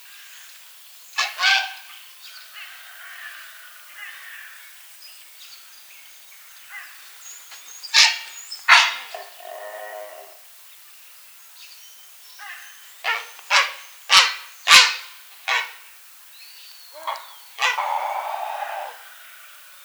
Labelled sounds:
Grey Heron (Ardea cinerea)
- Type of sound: call